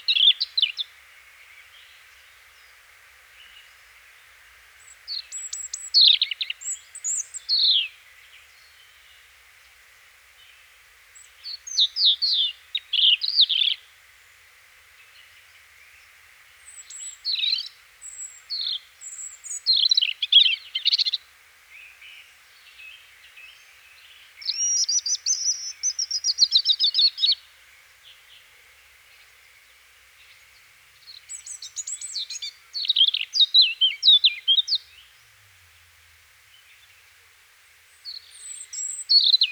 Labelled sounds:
European Robin (Erithacus rubecula)
- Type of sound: song